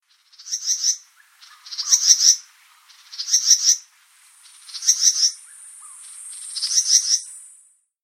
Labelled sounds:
Blue-mantled Crested Flycatcher (Trochocercus cyanomelas)
- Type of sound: call
- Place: Alexandria forest, Eastern Cape, South Africa
- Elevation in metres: 200
- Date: 2017-01-15 07:32